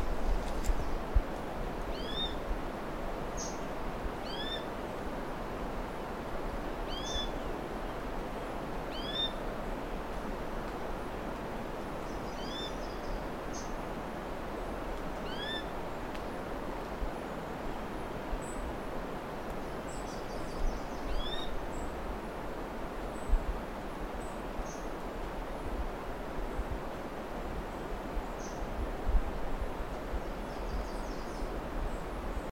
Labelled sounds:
Rufous Spinetail (Synallaxis unirufa)
- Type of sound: song